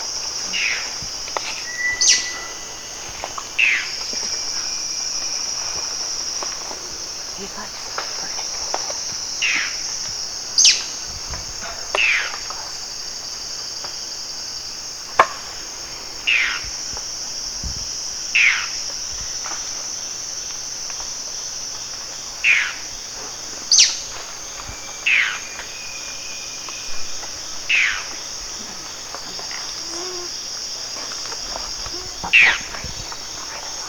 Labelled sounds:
Dusky-throated Antshrike (Thamnomanes ardesiacus)
- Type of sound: call
- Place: Sacha Lodge, Rio Napo, Orellana, Ecuador
- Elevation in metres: 250
- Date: 1998-03-04
- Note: Two types of call